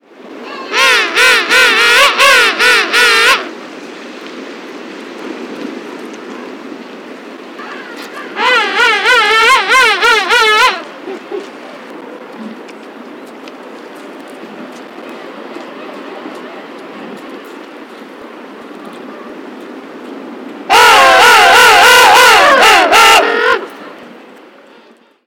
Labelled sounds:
King Penguin (Aptenodytes patagonicus)
- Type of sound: call
- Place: Sandy Bay, Macquarie Island, Australia
- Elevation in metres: 2
- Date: 2017-11-19 17:25
- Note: Recording equipment: Marantz PMD-661 mkIII / Sennheiser ME 67 Recording modified with Audacity 2.2.0: - normalized (-1.0 dB) - high pass filter (250 Hz / rolloff 36 dB) - fade in /fade out